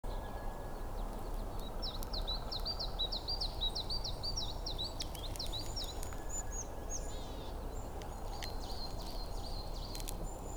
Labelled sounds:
Common Chiffchaff (Phylloscopus collybita)
- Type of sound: song
- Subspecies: tristis
- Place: Surgutsky District, Khanty-Mansiyskiy avtonomnyy okrug, Russian Federation
- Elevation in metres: 60
- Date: 2018-05-29 03:00